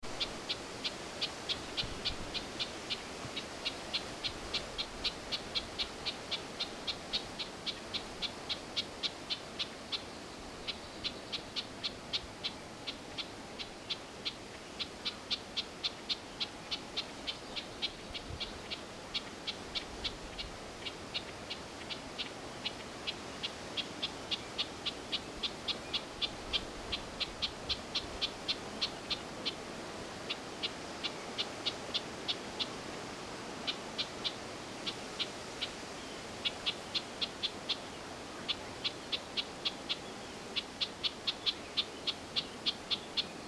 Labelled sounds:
Garden Warbler (Sylvia borin)
- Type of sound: alarm call
- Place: Billuddens NR, Uppland, Sweden
- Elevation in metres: 5
- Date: 2010-06-30 9:30